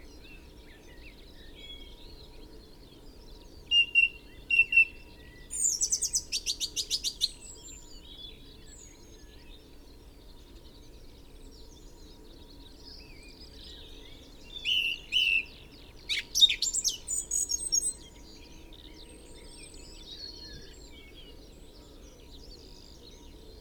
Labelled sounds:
Song Thrush (Turdus philomelos)
- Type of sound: song